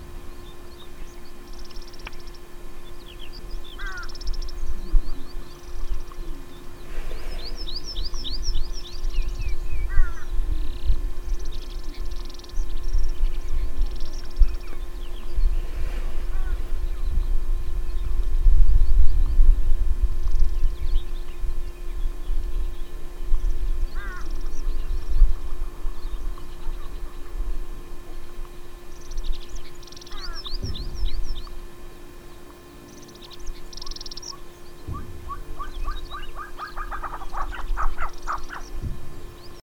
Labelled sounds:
Tibetan Snowcock (Tetraogallus tibetanus)
- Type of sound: song